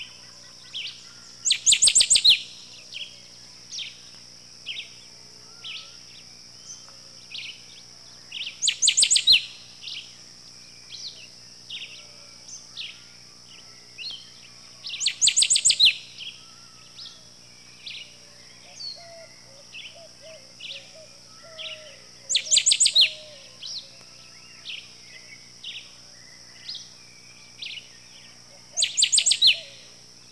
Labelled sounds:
Rusty Sparrow (Aimophila rufescens)
- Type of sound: song
- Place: El Naranjo area, San Luis Potosí, Mexico
- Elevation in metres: 200
- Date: 2000-06-06 09:00
- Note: ID certainty 100%. (Archiv. tape 104 side B track 9 seq. B)